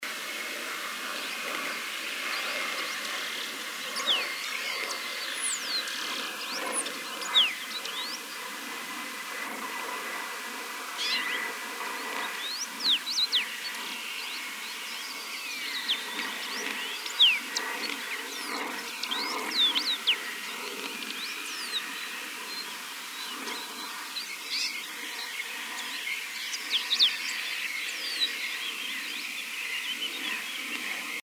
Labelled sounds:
Common Rosefinch (Carpodacus erythrinus)
- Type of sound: call, subsong
- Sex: female, male
- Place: Warszawa (near Warsaw), Warszawa, Masovian Voivodeship, Poland
- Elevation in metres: 80
- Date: 2013-05-22 11:30
- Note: Highly cleaned, subsong directly to the fresh female in searching/showing the place for nest, cal probably the female